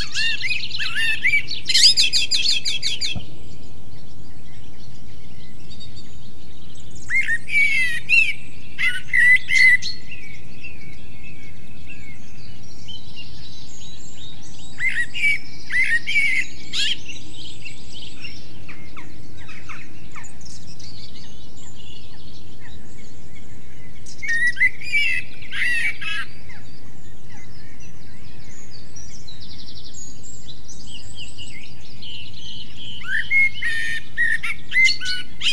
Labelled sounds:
Common Blackbird (Turdus merula)
- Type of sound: song